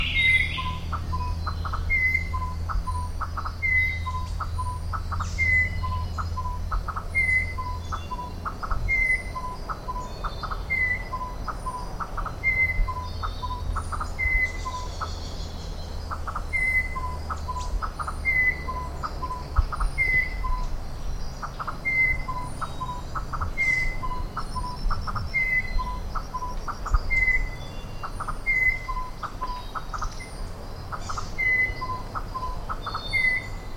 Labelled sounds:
Song Wren (Cyphorhinus phaeocephalus)
- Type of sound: song
- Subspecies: phaeocephalus
- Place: Buenaventura Reserve, El Oro, Ecuador
- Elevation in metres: 1200
- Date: 2012-08-05 12:00